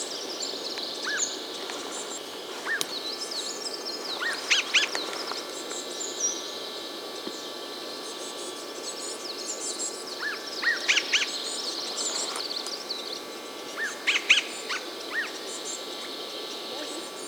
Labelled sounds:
Siberian Jay (Perisoreus infaustus)
- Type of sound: call
- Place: Slyudyansky District, Irkutskaya oblast, Russian Federation
- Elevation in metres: 500
- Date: 2019-06-27 05:00